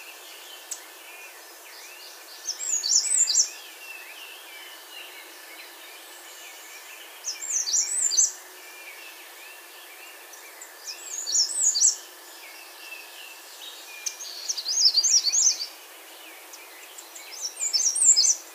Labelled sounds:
American Redstart (Setophaga ruticilla)